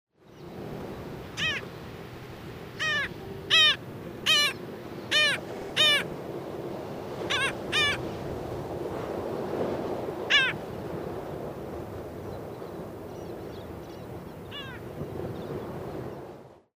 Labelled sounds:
Black Skimmer (Rynchops niger)
- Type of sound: flight call
- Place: Cape Lookout, Carteret County, North Carolina, United States
- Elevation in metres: 0
- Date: 2015-07-07 10:39
- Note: it flew from nesting area to the ocean